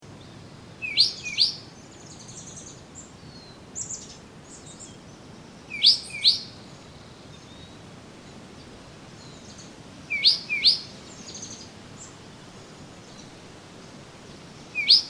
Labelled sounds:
Spotted Towhee (Pipilo maculatus)
- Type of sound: song
- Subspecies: falcifer
- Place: Huckleberry Regional Botanic Preserve, Oakland, CA, USA, United States
- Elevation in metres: 366
- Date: 2012-06-26
- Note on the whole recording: Adult male singing from mid-level tree, about 25 feet up. Not what I usually hear from this species